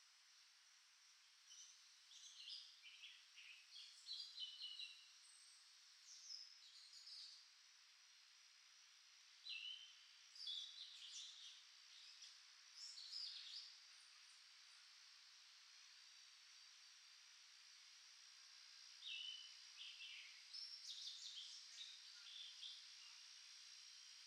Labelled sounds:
Yellow-legged Thrush (Turdus flavipes)
- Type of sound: song